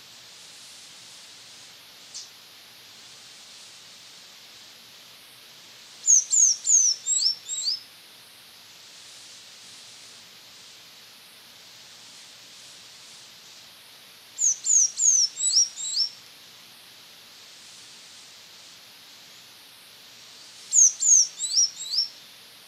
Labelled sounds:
Chestnut-headed Tanager (Thlypopsis pyrrhocoma)